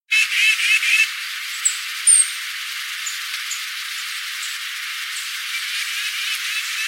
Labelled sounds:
Tufted Titmouse (Baeolophus bicolor)
- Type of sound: call
- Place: Overland Park Arboretum & Botanical Gardens, Johnson County, Kansas, United States
- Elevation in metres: 300
- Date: 2015-12-12 13:00
- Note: Same individual as XC297109. Amplification, low and high pass filters used in Audacity